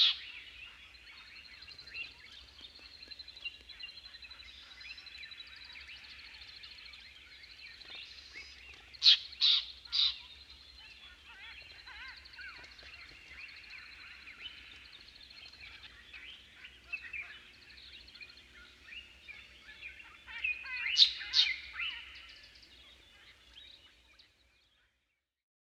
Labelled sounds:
Black-backed Puffback (Dryoscopus cubla)
- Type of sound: call